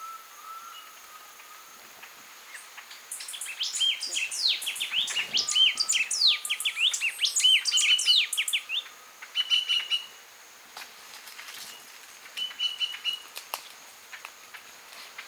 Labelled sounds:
Grey-headed Tanager (Eucometis penicillata)
- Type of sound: call, song
- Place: San Joaquin (near Puerto Ustarez), Mamore, Departamento del Beni, Bolivia
- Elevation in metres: 140
- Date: 2022-01-27 16:11